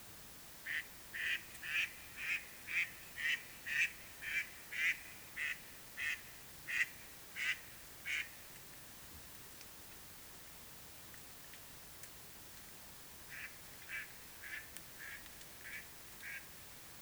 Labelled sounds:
Mallard (Anas platyrhynchos)
- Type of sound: call
- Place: Suedsee, Laupheim, Biberach, Tübingen, Baden-Württemberg, Germany
- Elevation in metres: 500
- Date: 2023-10-06 09:12